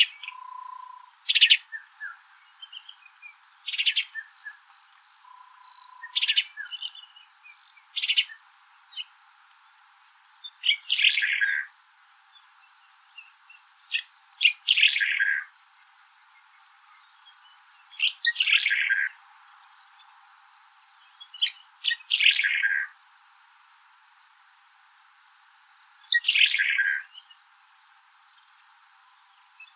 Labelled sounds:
Red-breasted Swallow (Cecropis semirufa)
- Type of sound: call
- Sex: female, male
- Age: adult
- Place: JB Marks Local Municipality (near Buffelsvallei), Southern DC, North West, South Africa
- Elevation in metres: 1500
- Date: 2021-12-13 17:00
- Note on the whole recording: Two birds perched on fence near road culvert. One (female) was fetching mud all the time while the other was calling. Has been a lot of rain in the area so there is plenty of water and mud